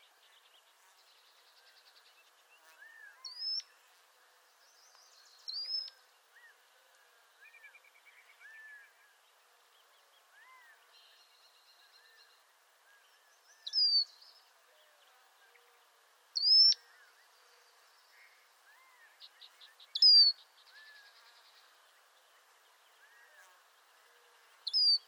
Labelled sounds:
Brown-headed Cowbird (Molothrus ater)